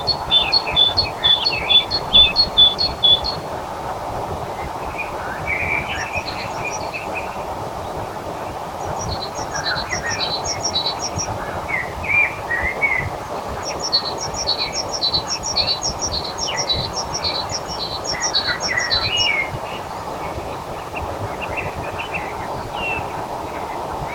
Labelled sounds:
Great Tit (Parus major)
- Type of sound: song